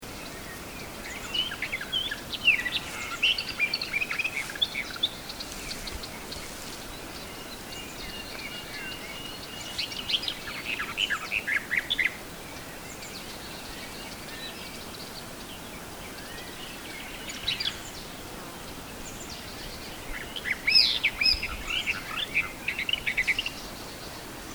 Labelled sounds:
Eastern Orphean Warbler (Curruca crassirostris)
- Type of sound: song
- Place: Veli Brisnice, Croatia
- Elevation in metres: 600
- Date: 2012-05-19